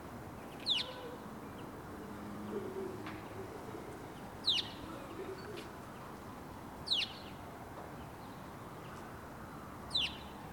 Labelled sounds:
House Sparrow (Passer domesticus)
- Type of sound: call
- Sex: male
- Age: adult
- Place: Schaarbeek, Brussels Hoofdstedelijk Gewest, Belgium
- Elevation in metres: 60
- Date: 2020-11-07 12:00
- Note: Mâle adulte au bec noir (11-2020)